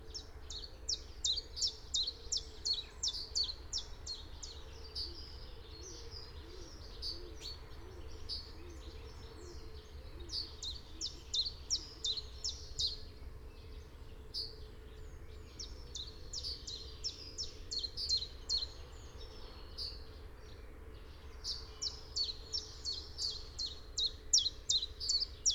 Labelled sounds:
Common Chiffchaff (Phylloscopus collybita)
- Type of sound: song
- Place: Ryedale District (near West Lutton), North Yorkshire, England, United Kingdom
- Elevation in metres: 100
- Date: 2016-03-31 06:01